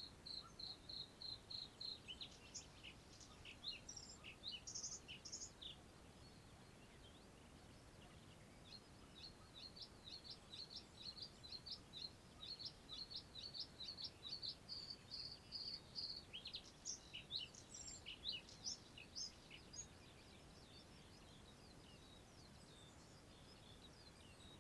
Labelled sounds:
Bluethroat (Luscinia svecica)
- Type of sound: song